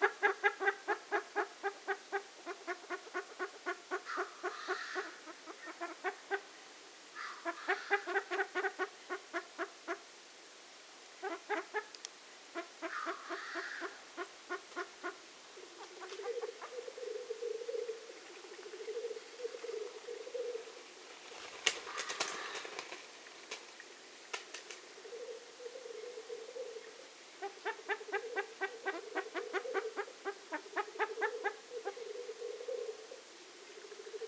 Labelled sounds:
Black Grouse (Lyrurus tetrix)